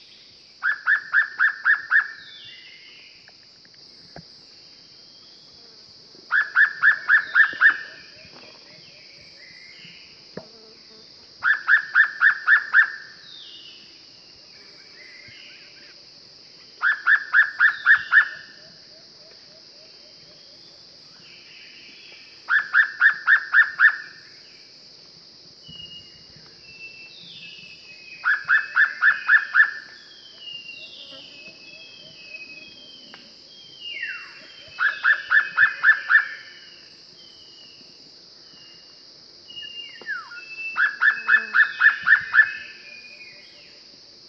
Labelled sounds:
Azure-breasted Pitta (Pitta steerii)
- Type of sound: song
- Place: Rajah Sikatuna NP, Bohol, Philippines
- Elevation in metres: 380
- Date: 2016-05-20 06:30